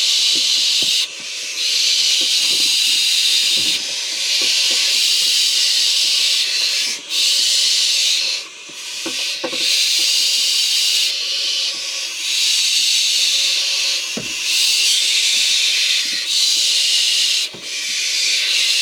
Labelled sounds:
Western Barn Owl (Tyto alba)
- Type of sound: begging call